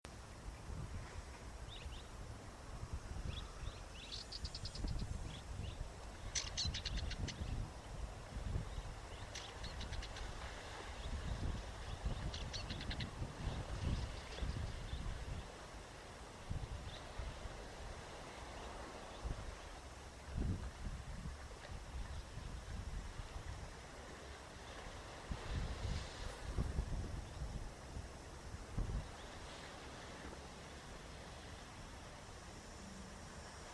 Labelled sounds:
Sardinian Warbler (Curruca melanocephala)
- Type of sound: call
- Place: Ponta da Piedade (near Lagos), Lagos, Faro, Portugal
- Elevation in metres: 20
- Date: 2017-08-21 18:08